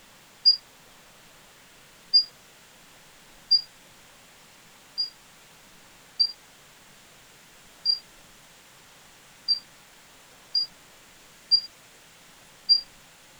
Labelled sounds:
Sakhalin Leaf Warbler (Phylloscopus borealoides)
- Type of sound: call